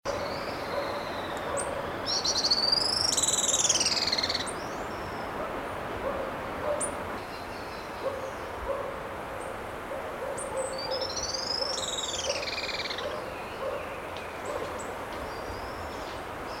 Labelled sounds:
White-banded Tyrannulet (Mecocerculus stictopterus)
- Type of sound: call?
- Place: Bosque Cachil, Peru
- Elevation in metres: 2500
- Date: 2010-07-09 08:00